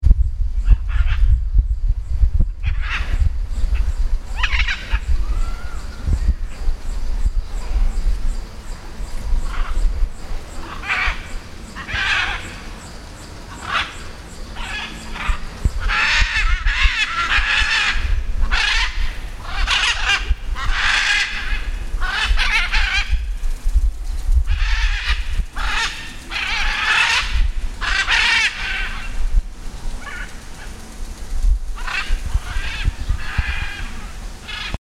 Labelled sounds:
Blue-and-yellow Macaw (Ara ararauna)
- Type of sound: song
- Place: Iporá, State of Goiás, Brazil
- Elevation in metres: 650
- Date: 2011-08-14 10:30